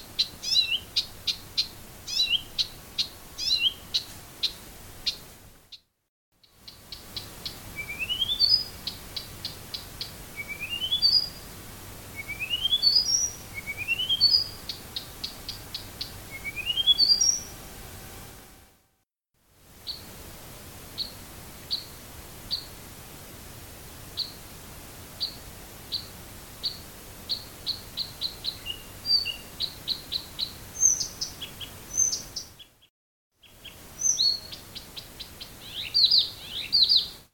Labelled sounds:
Blyth's Reed Warbler (Acrocephalus dumetorum)